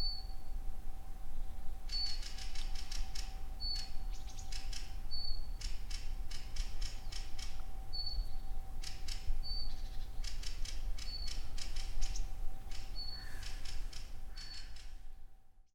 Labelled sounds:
Common Chiffchaff (Phylloscopus collybita)
- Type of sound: call